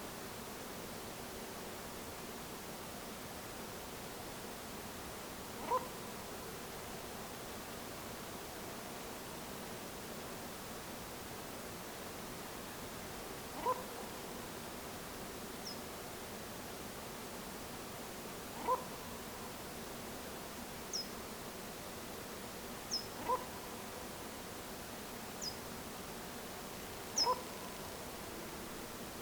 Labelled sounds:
Baikal Teal (Sibirionetta formosa)
- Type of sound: song